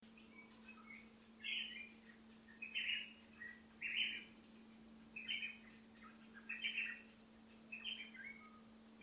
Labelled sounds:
White-gaped Honeyeater (Stomiopera unicolor)
- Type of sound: song
- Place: George Brown Darwin Botanic Gardens (near The Gardens), Darwin Municipality, Northern Territory, Australia
- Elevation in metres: 20
- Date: 2022-06-10 16:00
- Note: A bird calling from the rainforest section of the gardens. The clip was edited using Audacity to reduce noise from machinery